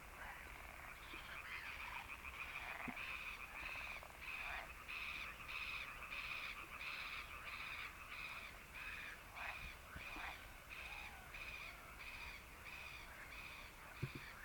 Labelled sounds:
Black-headed Gull (Chroicocephalus ridibundus)
- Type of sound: call
- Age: adult
- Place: Arrondissement d'Abbeville (near Ponthoile), Somme, Hauts-de-France, France
- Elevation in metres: 0
- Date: 2021-05-31 21:41